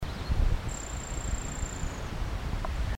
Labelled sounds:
White-barred Piculet (Picumnus cirratus)
- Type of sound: song
- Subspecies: cirratus
- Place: Parque Nacional Itatiaia (Hotel Simon), Rio de Janeiro, Brazil
- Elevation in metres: 1080
- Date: 2004-02-25